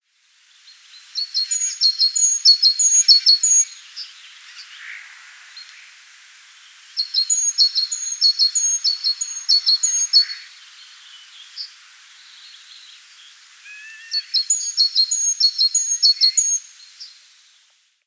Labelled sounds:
Great Tit (Parus major)
- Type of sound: song
- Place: Levanger, Nord-Trøndelag, Norway
- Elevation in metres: 60
- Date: 2015-04-18 18:00
- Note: Very diverse individual - three different "types" of song